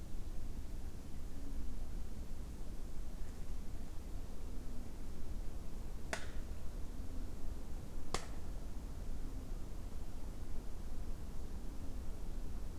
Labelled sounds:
Long-eared Owl (Asio otus)